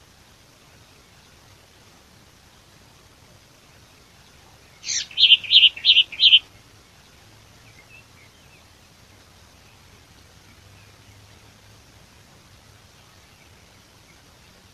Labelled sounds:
Sombre Tit (Poecile lugubris)
- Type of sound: song